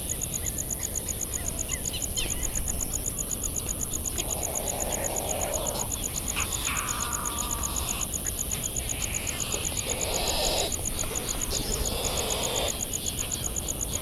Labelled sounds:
Bonin Petrel (Pterodroma hypoleuca)